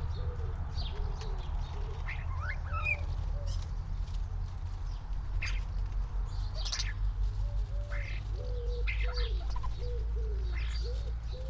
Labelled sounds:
Common Starling (Sturnus vulgaris)